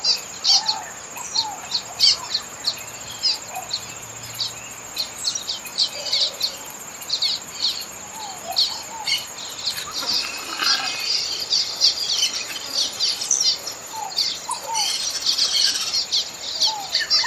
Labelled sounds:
Common Waxbill (Estrilda astrild)
- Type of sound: song
- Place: Setor Samambaia, mata seca, perto da UFG-Agronomia, Goiânia-Goiás, Brazil
- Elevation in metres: 750
- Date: 2019-04-03 8:56